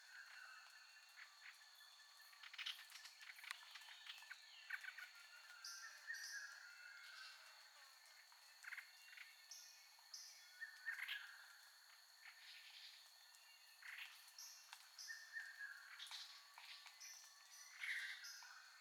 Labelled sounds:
White-throated Greenbul (Phyllastrephus albigularis)
- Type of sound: call
- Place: Mainaro, Kibale National Park, Kamwenge, Western Region, Uganda
- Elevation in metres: 1200
- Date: 2013-03-19 08:00
- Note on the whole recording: Group of three birds. The crunching sort of sound in the background is Red-legged Sun Squirrel cracking open seed pods